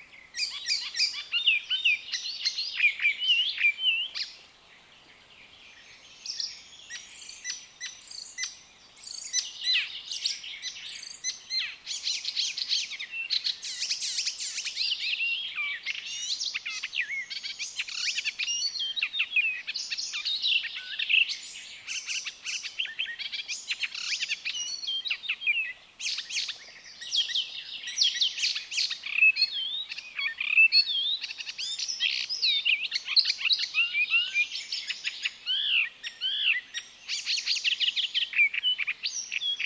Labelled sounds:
Icterine Warbler (Hippolais icterina)
- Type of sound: song